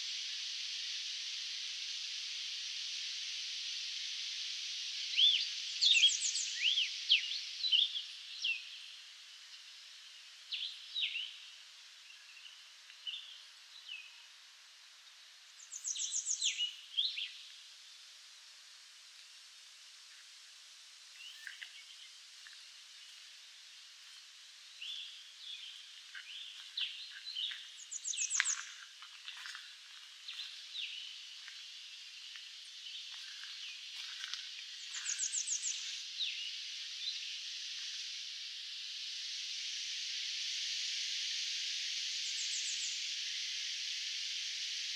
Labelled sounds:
Blue-headed Vireo (Vireo solitarius)
- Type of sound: song